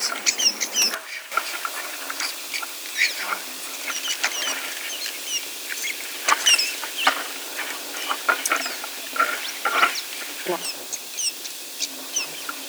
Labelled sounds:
Scarlet-chested Parrot (Neophema splendida)
- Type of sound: flight call
- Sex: female, male
- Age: adult, juvenile
- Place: Gluepot, Pastoral Unincorporated Area, South Australia, Australia
- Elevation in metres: 70
- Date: 2023-02-19 07:30
- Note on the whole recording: A family party of scarlet-chested parrots consisting of twelve individuals. Three young males each in various stages of development of the distinct scarlet chest coloration ,each with bright grass green upper-parts and brilliant bright blue forehead , face and throat and bright yellow underparts and vent. Pale coloured legs and feet noticeable at times while birds were perched. Relatively short-tailed appearance. A further two individuals looked juvenile in plumage , each showing duller green upper-parts, paler bills and a much paler powder blue fore-heads , face and cheeks. The remaining individuals were in my opinion adult females. These particular birds each lacked the brilliant scarlet coloration on their chests as the male counterparts, instead their breasts were yellow , almost lime coloured. Their faces and foreheads showed less pronounced blue coloration than the males displayed and the ares around their eyes were pale grey. In flight, the birds were vocal with soft chirping sounds, their flight fast and somewhat of an undulating manner. Never flew a great distance, instead the flock settled again after a short flight , many landing on the bare ground and quickly darting behind the cover of stunted shrubs and grass tufts while the young males preferred to land and perch on the outer dead branches of small fire damaged trees. Birds did not seem to be too peturbed of my presence and soon began foraging in the open on sandy soils at close proximity to myself. While the birds were foraging they were silent but active and actually blended in very well to their chosen landscape. The party were attracted to the upper seed tufts of dry grasses, they would clutch the grass stems with their feet and pull the grass seeds down towards them and then strip off the seeds with their bills. Some birds, particularly the juveniles were also observed feeding on Atriplex vesicaria -bladder saltbush. The morning temperatures heated-up considerably and the birds soon alighted in a burst of color with noticeable bright yellow underparts . The birds flew away in a loose flock while again sounding their distinct soft but clear "chirp" calls. Post edits: Sound clip shortened from a very long sound recording that had lengthy periods of silence in it. High pass filter applied 250hrtz at 12db and track normalized to -3db. Some wind interference and whispering from the observers is evident in the sound recording